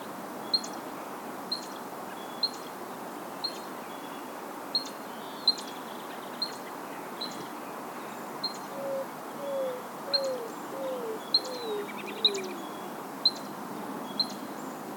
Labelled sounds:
Greater Roadrunner (Geococcyx californianus)
- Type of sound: call